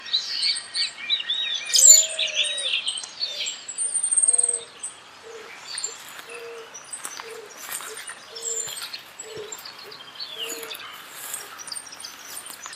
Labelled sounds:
Spot-winged Pigeon (Patagioenas maculosa)
- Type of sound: song
- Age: adult
- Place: Bagé, State of Rio Grande do Sul, Brazil
- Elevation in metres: 240
- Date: 2021-11-07 6:10